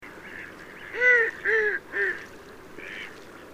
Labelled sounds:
Mallard (Anas platyrhynchos)
- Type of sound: call
- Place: Noteć River Valley (near Nowy Dwór), Wielkopolskie Voivodeship, Poland
- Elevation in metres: 50
- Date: 2014-02-22 09:00